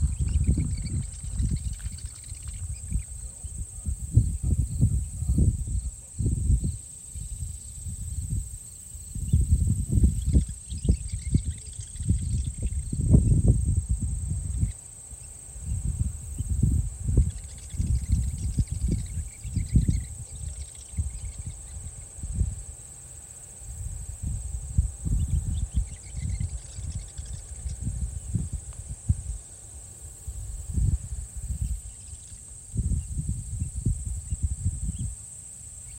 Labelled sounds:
Marsh Wren (Cistothorus palustris)
- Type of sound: song, subsong
- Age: adult
- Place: Bombay Hook, Kent County, Delaware, United States
- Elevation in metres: 0
- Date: 2020-08-29 10:30
- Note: This bird was observed by the side of the tour route. It was in marsh grasses which were about 4.5 feet high. The bird remained hidden deep within these grasses. This bird continually called and sang. It gave several short songs and subsongs. The bird call for approximately 3 minutes, before stopping, and starting again 2 minutes later